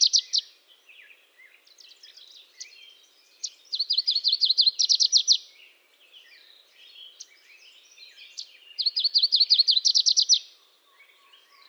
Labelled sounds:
Grace's Warbler (Setophaga graciae)